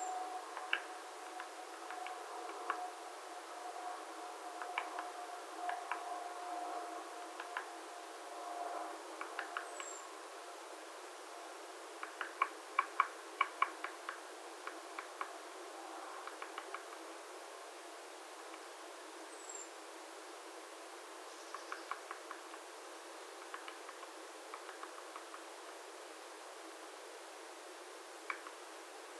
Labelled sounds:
Great Spotted Woodpecker (Dendrocopos major)